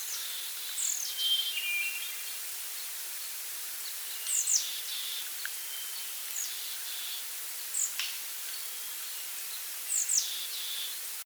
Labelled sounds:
Mexican Chickadee (Poecile sclateri)
- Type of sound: call